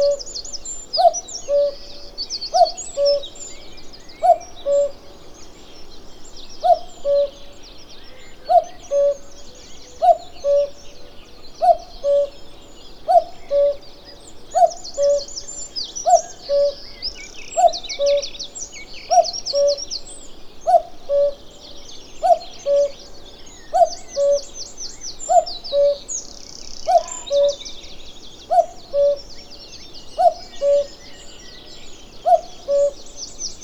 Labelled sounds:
Common Cuckoo (Cuculus canorus)
- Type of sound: song